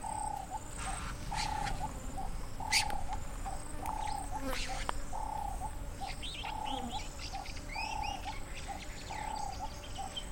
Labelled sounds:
Babbling Starling (Neocichla gutturalis)
- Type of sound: call, flight call
- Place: Manyoni, Singida, Tanzania
- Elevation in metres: 1400
- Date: 2014-08-28 17:40
- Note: Calls of a group, first perched, then flying away. Annoying Ring-necked dove!!!